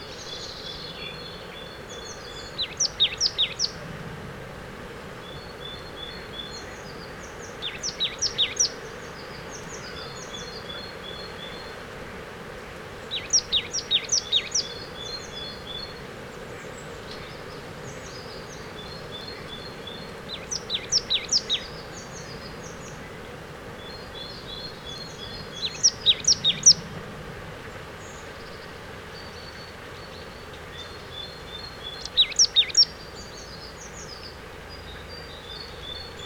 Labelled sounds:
Marsh Tit (Poecile palustris)